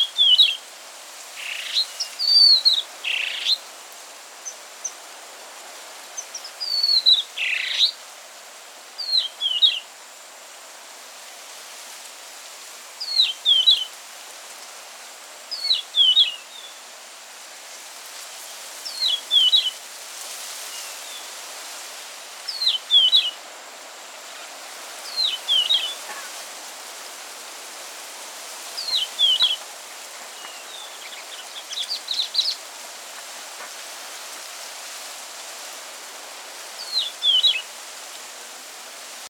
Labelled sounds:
Slender-billed Babbler (Argya longirostris)
- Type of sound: song